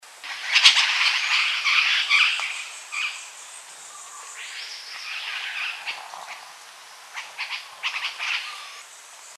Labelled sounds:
Golden-tailed Parrotlet (Touit surdus)
- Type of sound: flight call
- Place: Fazenda Pedra Branca, Estação Ecológica de Murici, Murici, Alagoas, Brazil
- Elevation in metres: 420
- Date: 2017-09-08 8:15